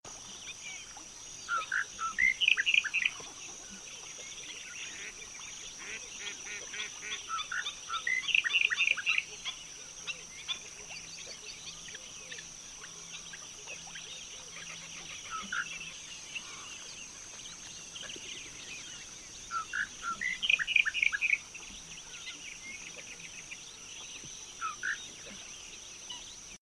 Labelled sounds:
Lesser Swamp Warbler (Acrocephalus gracilirostris)
- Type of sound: call
- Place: Port Alfred, Western District, Eastern Cape, South Africa
- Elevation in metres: 10
- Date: 2016-02-23 08:30
- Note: Bird heard calling from a large reed bed early in the morning in summer